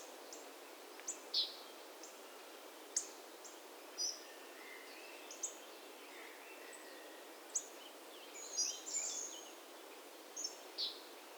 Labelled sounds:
Hawfinch (Coccothraustes coccothraustes)
- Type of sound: song